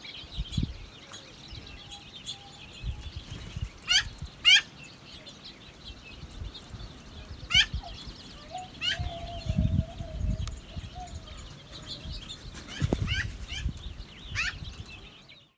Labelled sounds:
Black-billed Magpie (Pica hudsonia)
- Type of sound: call